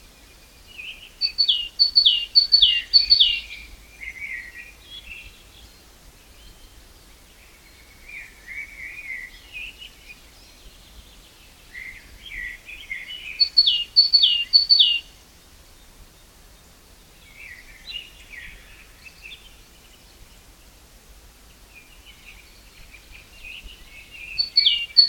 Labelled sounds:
Great Tit (Parus major)
- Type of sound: song